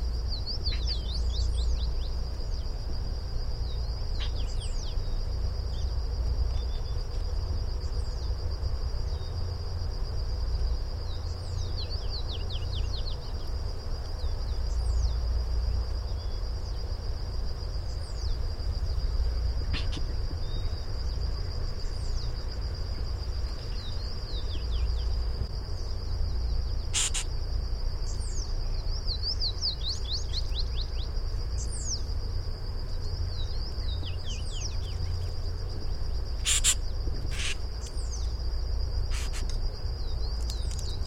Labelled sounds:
Boucard's Wren (Campylorhynchus jocosus)
- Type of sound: call